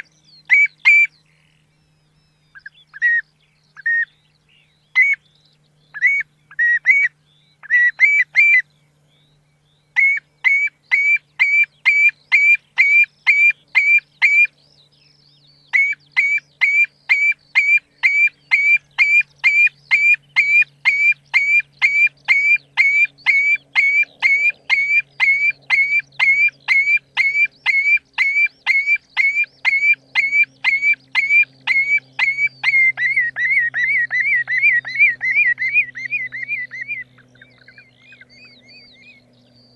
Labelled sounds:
Common Redshank (Tringa totanus)